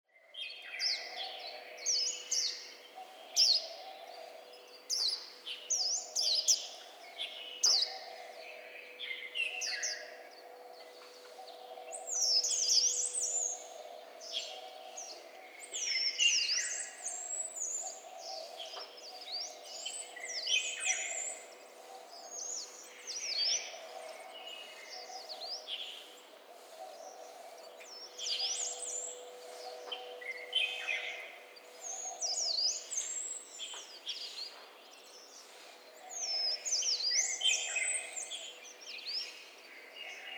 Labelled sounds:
Yellow-browed Warbler (Phylloscopus inornatus)
- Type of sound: call, song
- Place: Tianlin Community, Shanghai, China
- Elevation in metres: 10
- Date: 2022-04-29 05:30